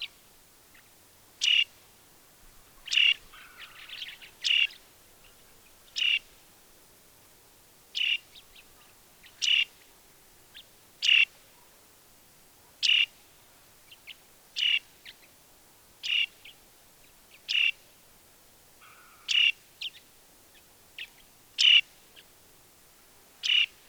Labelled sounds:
Great Grey Shrike (Lanius excubitor)
- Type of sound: song